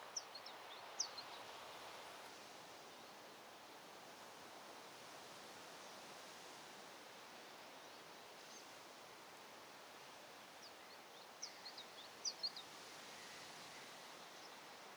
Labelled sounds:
Common Chiffchaff (Phylloscopus collybita)